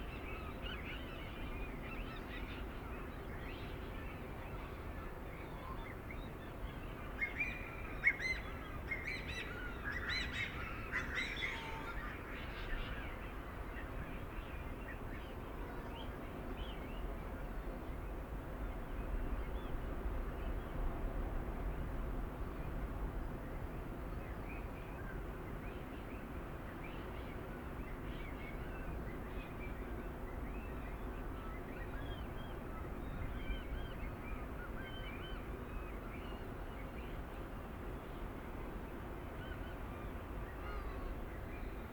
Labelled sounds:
Boyd's Shearwater (Puffinus boydi)